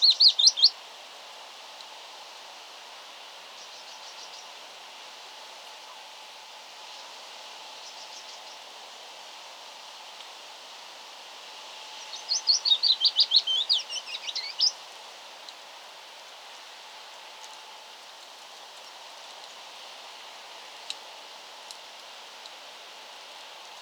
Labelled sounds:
Willow Warbler (Phylloscopus trochilus)
- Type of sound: song